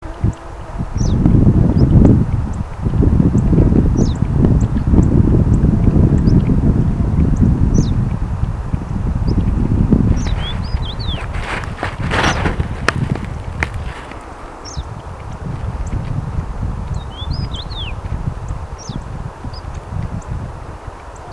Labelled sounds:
Pallas's Reed Bunting (Emberiza pallasi)
- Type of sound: alarm call
- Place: Momskiy Natsional'nyy Ulus, Sakha Republic, Russian Federation
- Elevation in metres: 1200
- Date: 2021-07-04 10:00